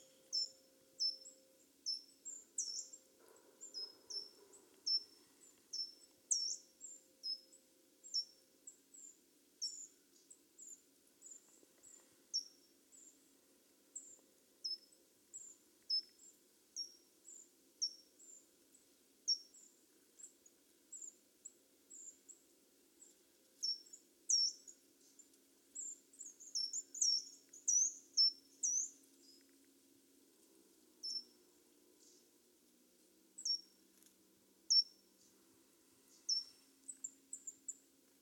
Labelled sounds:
Short-toed Treecreeper (Certhia brachydactyla)